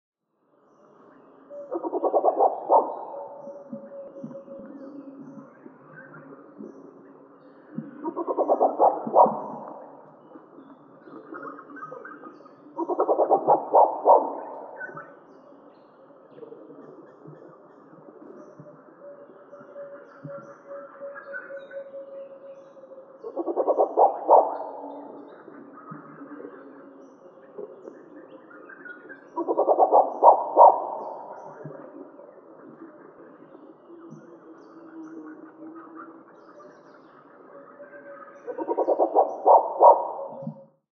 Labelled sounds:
Ross's Turaco (Tauraco rossae)
- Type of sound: song
- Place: Mutinondo Wilderness area, Northern Province, Zambia
- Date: 2016-09-14 07:00